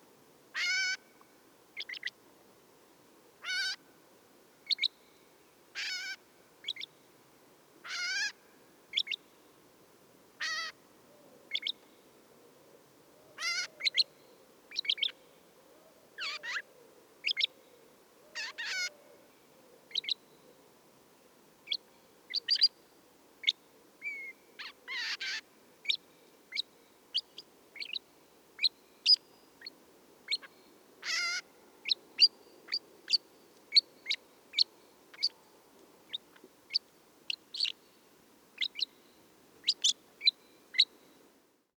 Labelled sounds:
Great Grey Shrike (Lanius excubitor)
- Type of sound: song